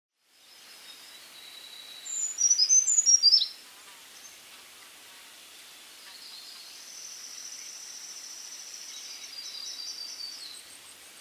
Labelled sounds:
Brown Creeper (Certhia americana)
- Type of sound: song
- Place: Mt Mansfield, Vermont, United States
- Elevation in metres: 1000
- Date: 2012-05-30 09:26